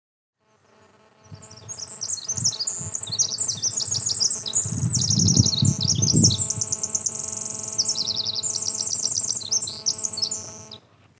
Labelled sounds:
Pacific Wren (Troglodytes pacificus)
- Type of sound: song
- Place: Samish Island, Bow, Washington, United States
- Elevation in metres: -160
- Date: 2016-04-18 09:00
- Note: This was recorded in a front yard near the end point on Samish Island, Washington with a Samsung Note 3. There is a slight hum from the phone